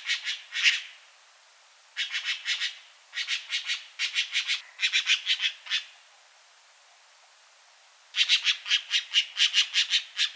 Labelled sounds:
Yellow-billed Blue Magpie (Urocissa flavirostris)